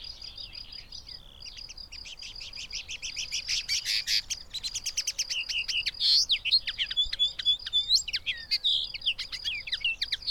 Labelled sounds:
Common Linnet (Linaria cannabina)
- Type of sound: song
- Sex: male
- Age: adult
- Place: Arrondissement de Châtellerault (near Martaizé), Vienne, Nouvelle-Aquitaine, France
- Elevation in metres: 60
- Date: 2021-06-09 12:30